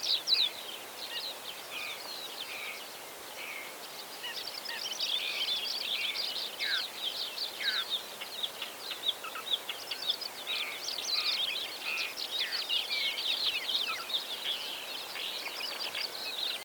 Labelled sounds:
Capped Wheatear (Oenanthe pileata)
- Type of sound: call